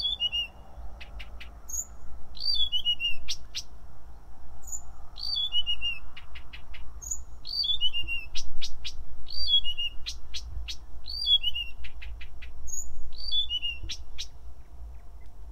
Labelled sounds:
Blyth's Reed Warbler (Acrocephalus dumetorum)